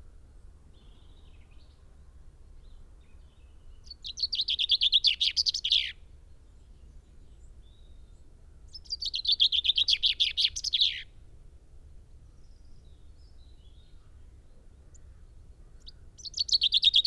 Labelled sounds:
Common Chaffinch (Fringilla coelebs)
- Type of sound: song